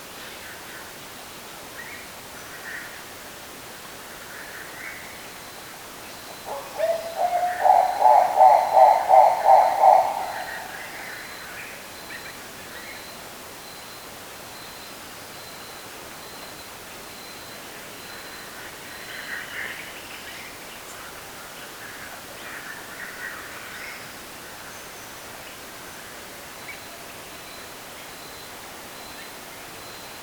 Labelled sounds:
Livingstone's Turaco (Tauraco livingstonii)
- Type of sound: song